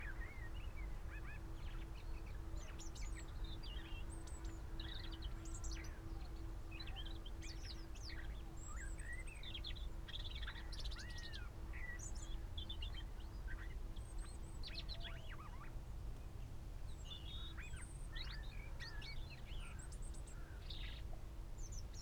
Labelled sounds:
European Robin (Erithacus rubecula)
- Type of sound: subsong
- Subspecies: melophilus
- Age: adult
- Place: Ryedale District (near Helperthorpe), North Yorkshire, England, United Kingdom
- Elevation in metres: 80
- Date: 2019-01-04 15:30
- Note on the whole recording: Robin song ... Purple Ps to LS14 ... not filtered ... background noise ... lavs clipped to sandwich box ... taken from extended recording